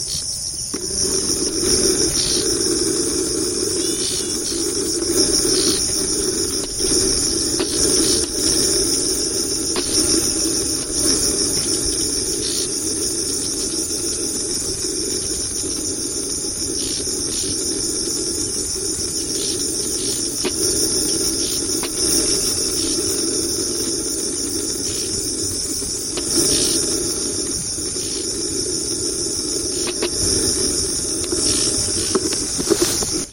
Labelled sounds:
Manchurian Reed Warbler (Acrocephalus tangorum)
- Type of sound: alarm call